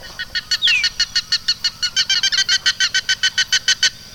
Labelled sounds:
Plumbeous Ibis (Theristicus caerulescens)
- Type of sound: call
- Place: Pousada o Pantaneiro, Transpantaneira Hwy., Mato Grosso, Brazil
- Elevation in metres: 110
- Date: 1993-11-18